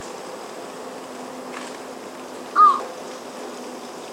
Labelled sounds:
Eurasian Bittern (Botaurus stellaris)
- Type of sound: flight call
- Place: Maarn, Utrechtse Heuvelrug, Utrecht, Netherlands
- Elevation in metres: 10
- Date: 2018-10-11 02:30